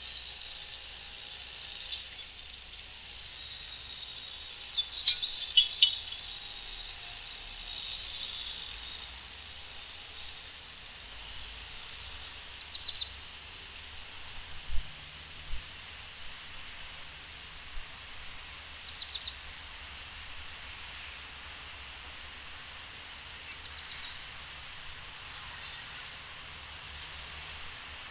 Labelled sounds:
Black Redstart (Phoenicurus ochruros)
- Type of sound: song